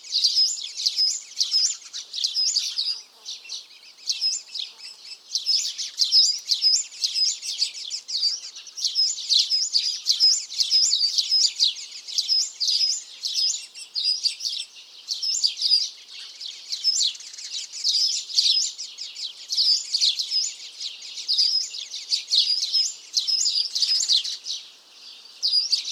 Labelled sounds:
Spanish Sparrow (Passer hispaniolensis)